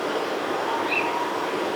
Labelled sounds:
Little Owl (Athene noctua)
- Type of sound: call
- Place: Montpellier, Hérault, Occitanie, France
- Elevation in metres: 70
- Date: 2017-07-18 03:00